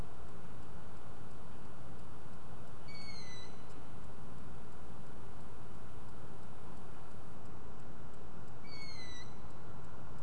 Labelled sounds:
Long-eared Owl (Asio otus)
- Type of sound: call?
- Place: Brodi Street, Jerusalem, Israel
- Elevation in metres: 750
- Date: 2017-08-07 01:00
- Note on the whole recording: The recording was not modified. The bird sounds like it is flying around near the tops of the trees and roofs. I don't know anything about birds but I've been hearing this bird, perhaps every night for the past few weeks, sometimes it seems to go the whole night long. I'm living here for about four years and have never heard this bird before. The bird seems to stop when people move around outside or make sounds. I stopped the recording when the bird stopped for some reason. For sound type I wrote "flight call" because I had to choose something and the bird seems to be flying around, but I don't know what a "flight call" is. The call sometimes seems a bit more or less energetic, and at about the two minute mark the call was slightly broken. I've sometimes heard it sound more energetic/screaming than in the recording